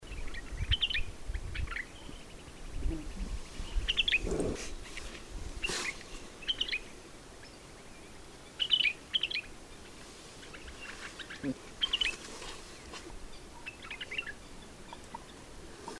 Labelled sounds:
White-eared Bulbul (Pycnonotus leucotis)
- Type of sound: call
- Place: little rann of kutchh gujarat, India
- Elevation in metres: 1
- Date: 2011-12-31